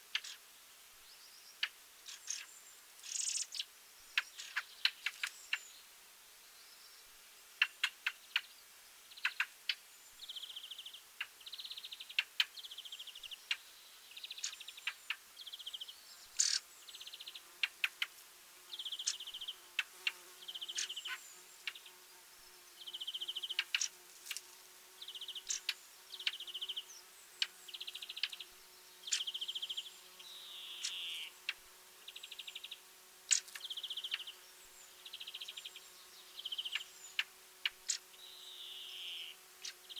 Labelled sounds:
Ring Ouzel (Turdus torquatus)
- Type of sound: alarm call